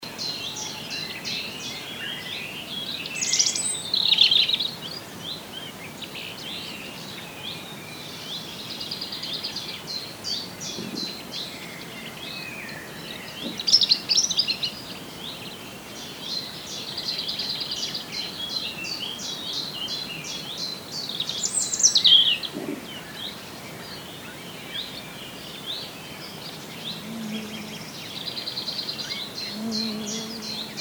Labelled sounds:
European Robin (Erithacus rubecula)
- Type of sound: song
- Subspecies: rubecula
- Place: Hallands Väderö, Sweden
- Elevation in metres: 5
- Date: 2023-05-20 06:36